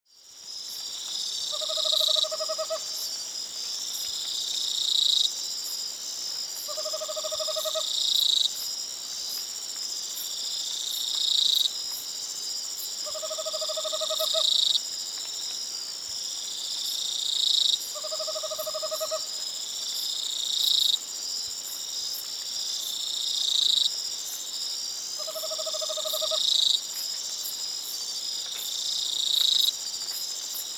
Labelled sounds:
Tropical Screech Owl (Megascops choliba)
- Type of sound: song
- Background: Ciccaba sp (virgata/huhula)
- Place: Awala-Yalimapo, Coswine, French Guiana
- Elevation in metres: 2
- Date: 2010-12-30
- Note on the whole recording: natural recording at dawn